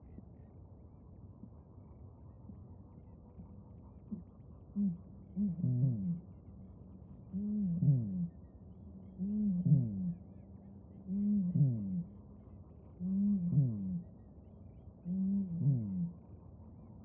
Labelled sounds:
Eurasian Bittern (Botaurus stellaris)
- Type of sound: song
- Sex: male
- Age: adult
- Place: Arrondissement de Saint-Lô (near Carentan les Marais), Manche, Normandy, France
- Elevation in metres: 0
- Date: 2019-04-26 21:51